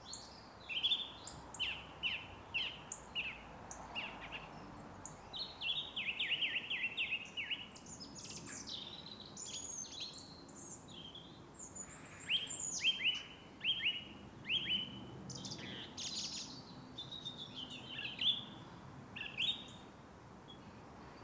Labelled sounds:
Song Thrush (Turdus philomelos)